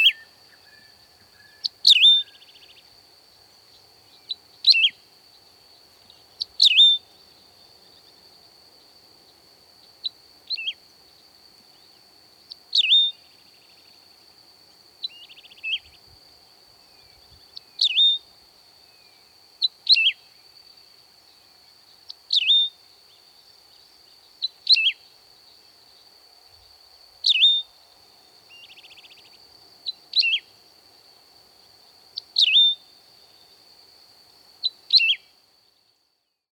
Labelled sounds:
Wedge-tailed Grass Finch (Emberizoides herbicola)
- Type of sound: song